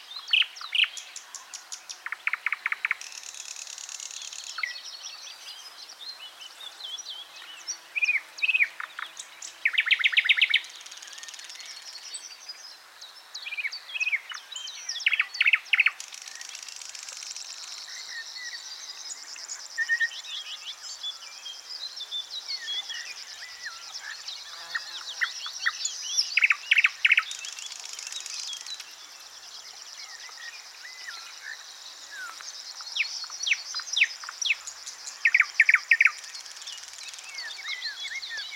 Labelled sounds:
Thrush Nightingale (Luscinia luscinia)
- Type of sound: song